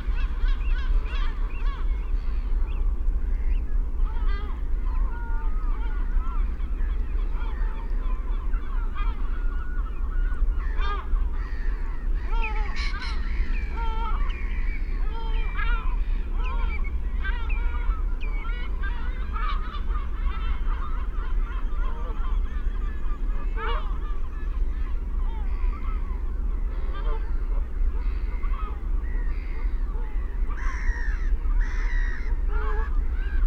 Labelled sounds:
Canada Goose (Branta canadensis)
- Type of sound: call